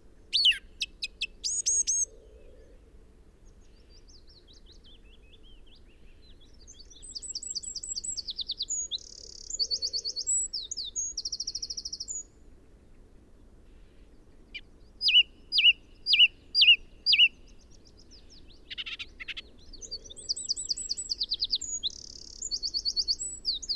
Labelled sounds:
Song Thrush (Turdus philomelos)
- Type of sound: song